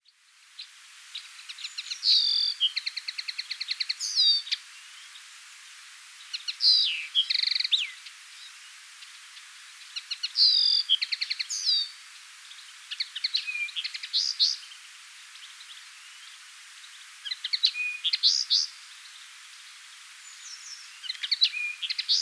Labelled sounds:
Common Linnet (Linaria cannabina)
- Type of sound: song
- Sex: male
- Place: Fagervik, Inkoo, Uusimaa, Finland
- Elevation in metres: 10
- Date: 2020-03-29 10:30